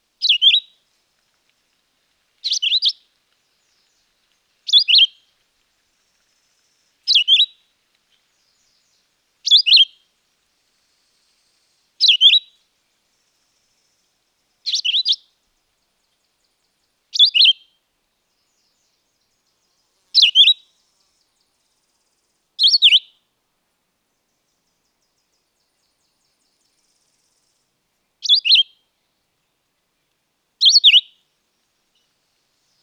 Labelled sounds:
Philadelphia Vireo (Vireo philadelphicus)
- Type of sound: song